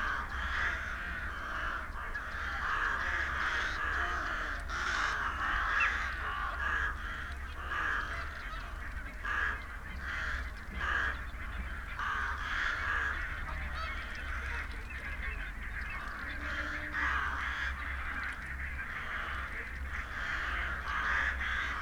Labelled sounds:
Rook (Corvus frugilegus)